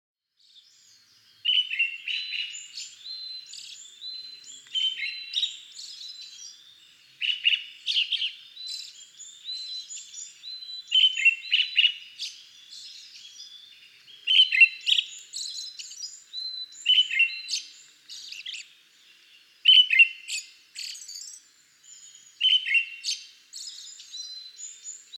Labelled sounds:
Brown-headed Thrush (Turdus chrysolaus)
- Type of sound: song
- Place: Mount Fuji east side, Japan
- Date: 2015-05-20 10:00